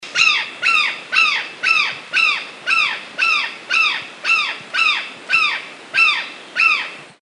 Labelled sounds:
Azure Jay (Cyanocorax caeruleus)
- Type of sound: song
- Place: Volta Velha, Santa Catarina, Brazil
- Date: 2000-07-15